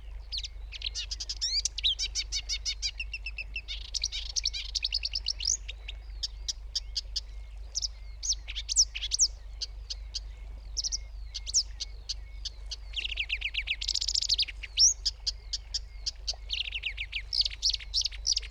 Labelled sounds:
Marsh Warbler (Acrocephalus palustris)
- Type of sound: song